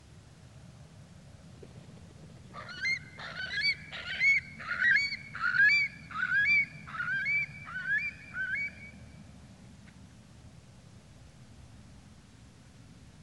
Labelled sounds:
Eurasian Curlew (Numenius arquata)
- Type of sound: nocturnal flight call
- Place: Barleycove, County Cork, Ireland
- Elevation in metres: 0
- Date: 2022-07-25 02:00